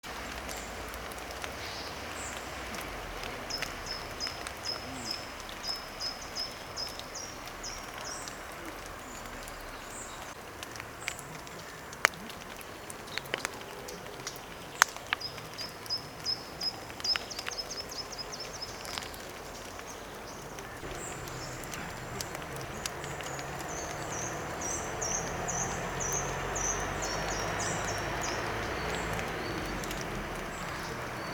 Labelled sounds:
Short-toed Treecreeper (Certhia brachydactyla)
- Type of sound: call
- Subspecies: rossocaucasica
- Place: Abchasia, Pizunda, Georgia
- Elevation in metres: 80
- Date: 2014-08-20 07:30